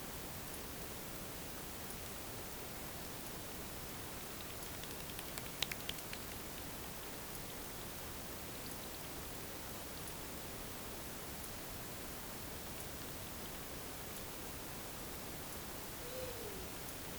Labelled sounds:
Long-eared Owl (Asio otus)
- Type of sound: song